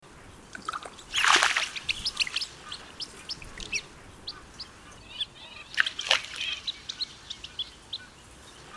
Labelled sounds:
African Pygmy Goose (Nettapus auritus)
- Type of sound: call
- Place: Lake Awassa, Ethiopia
- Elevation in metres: 1700
- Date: 2015-01-09 06:30
- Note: calls from a pair of birds flushing from emergent vegetation at the edge of a large lake